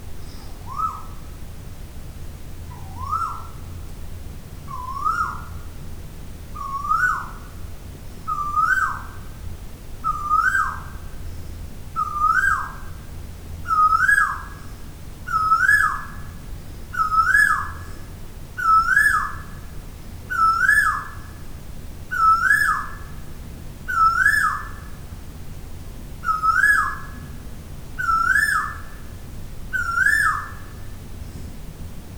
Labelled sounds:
Asian Koel (Eudynamys scolopaceus)
- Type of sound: song
- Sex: male
- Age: adult
- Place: Magnum Park View Building (near Kolkata), Kolkata, West Bengal, India
- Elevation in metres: 10
- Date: 2023-03-24 03:30
- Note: Bird calls every morning outside my windown on a mango tree where it roosts. It also calls around dusk before roosting